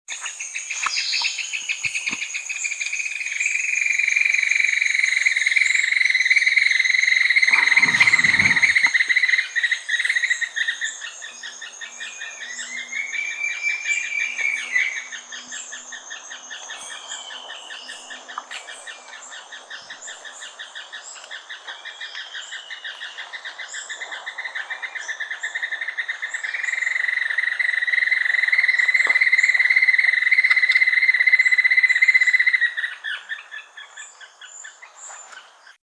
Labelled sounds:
Plain-brown Woodcreeper (Dendrocincla fuliginosa)
- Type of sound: song
- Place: Canopy Tower, Panama
- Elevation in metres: 240
- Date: 2001-05-19